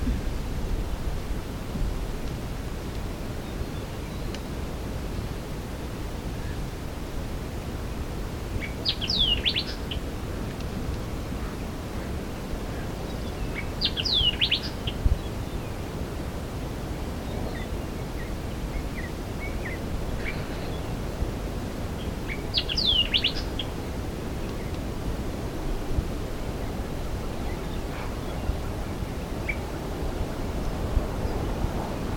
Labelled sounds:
White-eyed Vireo (Vireo griseus)
- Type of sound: song